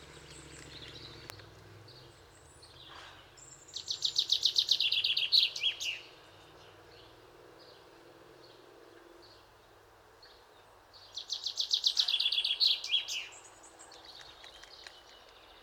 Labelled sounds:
Common Chaffinch (Fringilla coelebs)
- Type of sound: song